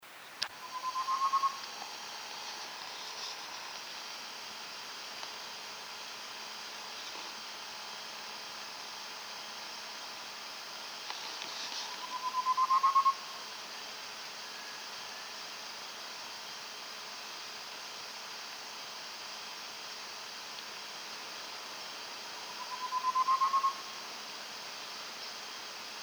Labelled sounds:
Grey-naped Antpitta (Grallaria griseonucha)
- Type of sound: song
- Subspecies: griseonucha
- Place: PN Sierra Nevada (La Mucuy), Merida, Venezuela
- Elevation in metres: 2555
- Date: 2000-02-20 10:10
- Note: Response after playback. 4 m from the 'journalist tape record'!